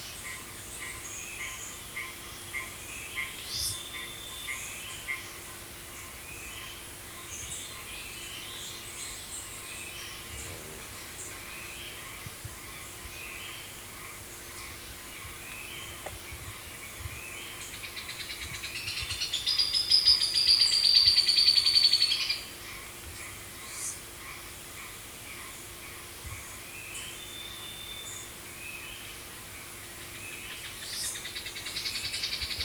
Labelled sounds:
Buff-fronted Foliage-gleaner (Dendroma rufa)
- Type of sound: song